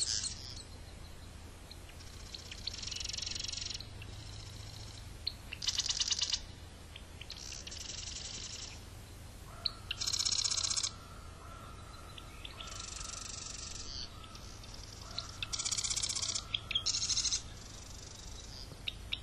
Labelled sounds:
Marsh Wren (Cistothorus palustris)
- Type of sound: song